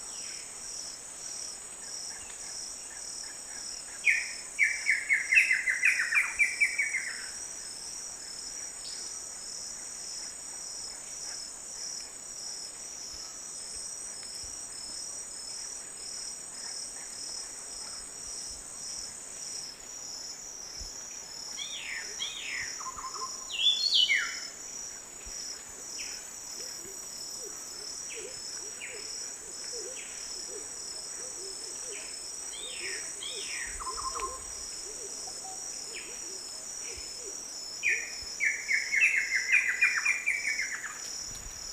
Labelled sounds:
White-lined Antbird (Myrmoborus lophotes)